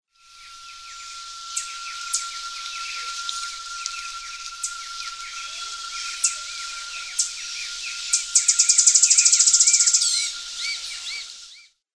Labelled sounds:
Golden-hooded Tanager (Stilpnia larvata)
- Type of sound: song
- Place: Darien El Real, Panama
- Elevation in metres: 300
- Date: 1995-04-15
- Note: ID certainty 100%. (Archiv. tape 28 side A track 3 seq. A)